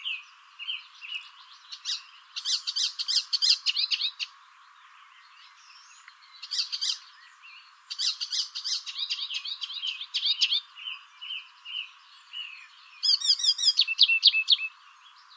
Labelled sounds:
Icterine Warbler (Hippolais icterina)
- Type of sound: song